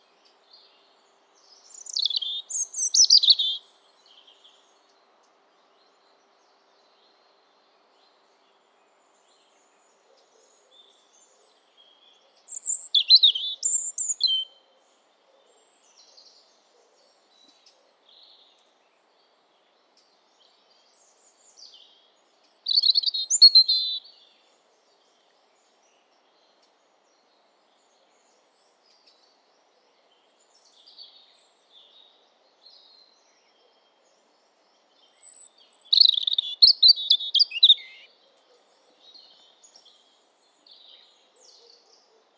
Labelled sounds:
European Robin (Erithacus rubecula)